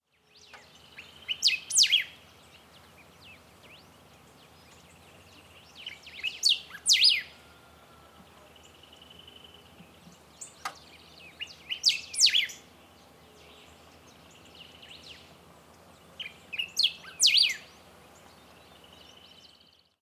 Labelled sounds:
Golden-billed Saltator (Saltator aurantiirostris)
- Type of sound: song
- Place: Florida, Santa Cruz, Bolivia
- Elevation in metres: 1400
- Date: 2015-08-26 07:30